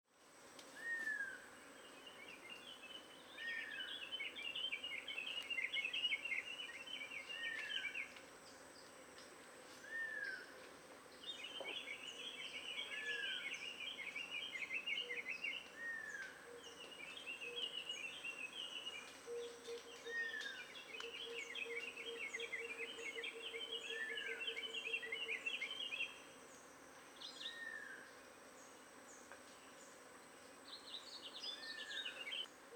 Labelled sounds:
Capuchin Babbler (Turdoides atripennis)
- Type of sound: song
- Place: Kalakpa Forest, Ghana
- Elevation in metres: 70
- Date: 2017-11-15 07:54